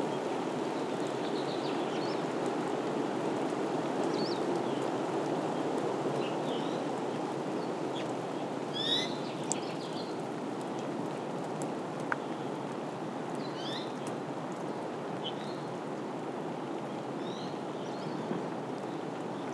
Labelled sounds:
Iiwi (Drepanis coccinea)
- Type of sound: call
- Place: Hosmer Grove, Haleakala N. P., Maui, Hawaiian Is., USA, United States
- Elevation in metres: 2000
- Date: 2016-06-16 06:09
- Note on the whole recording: wing whir at 0:04 . Rather quiet recording